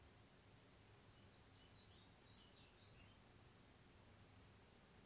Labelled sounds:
Eurasian Blackcap (Sylvia atricapilla)
- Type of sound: nocturnal flight call
- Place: Great Britain (near Ashton-in-Makerfield), Greater Manchester, England, United Kingdom
- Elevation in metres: 50
- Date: 2021-04-10 04:30
- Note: Is this Eurasian Blackcap Sylvia atricapilla? Recorded on Olympus LS-P4 from suburban garden